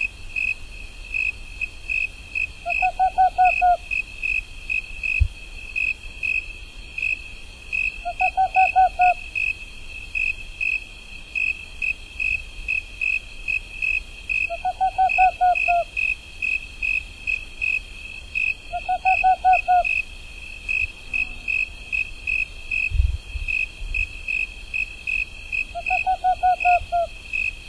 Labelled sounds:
Whiskered Screech Owl (Megascops trichopsis)
- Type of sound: song